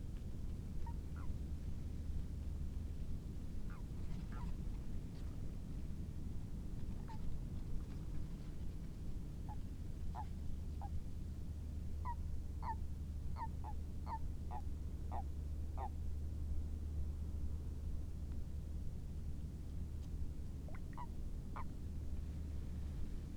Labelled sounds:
Common Toad (Bufo bufo)
- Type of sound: advertisement call